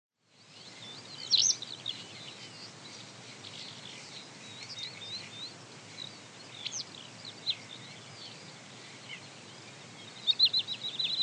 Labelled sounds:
Citrine Wagtail (Motacilla citreola)
- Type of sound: call, song
- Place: Vendelsjön, Uppland, Sweden
- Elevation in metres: 50
- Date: 2012-04-30 17:35